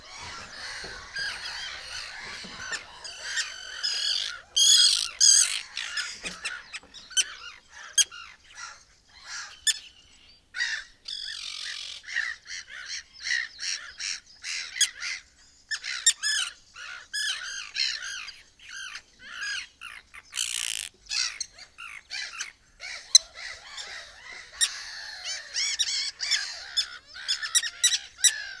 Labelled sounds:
Common Tern (Sterna hirundo)
- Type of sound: alarm call, call
- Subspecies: hirundo
- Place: Siikalahti, Finland
- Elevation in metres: 70
- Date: 2014-07-01 10:00